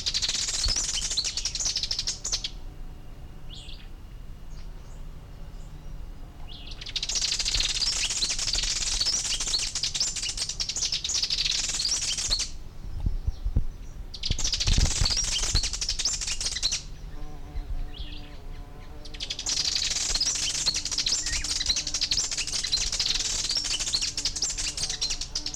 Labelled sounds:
Superciliaried Hemispingus (Thlypopsis superciliaris)